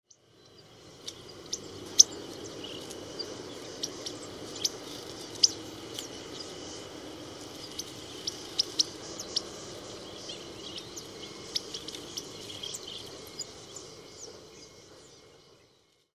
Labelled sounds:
Star Finch (Bathilda ruficauda)
- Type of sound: call
- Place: Sewage Treatment Plant, Exmouth, Australia
- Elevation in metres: 5
- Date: 2012-05-22 08:04